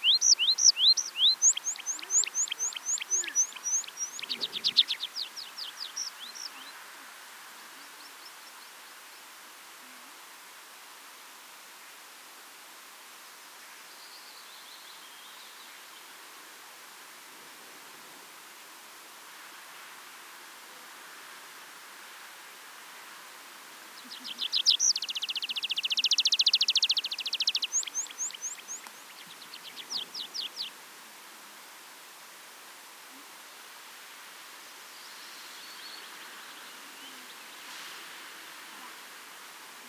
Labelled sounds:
Tree Pipit (Anthus trivialis)